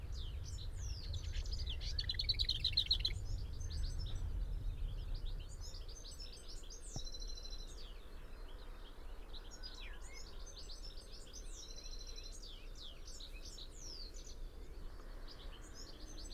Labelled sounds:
Lesser Whitethroat (Curruca curruca)
- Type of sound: song
- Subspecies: curruca
- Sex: male
- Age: adult
- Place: Ryedale District, (near Weaverthorpe), North Yorkshire, England, United Kingdom
- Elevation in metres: 90
- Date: 2020-06-02 08:42